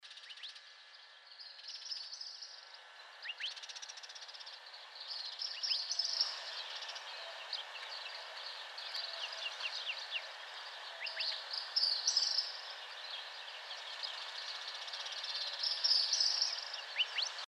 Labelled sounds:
Curve-billed Thrasher (Toxostoma curvirostre)
- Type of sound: call
- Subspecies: maculatum
- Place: Estero El Soldado, San Carlos, Guaymas, Sonora, Mexico
- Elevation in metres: 0
- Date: 2018-05-08 05:18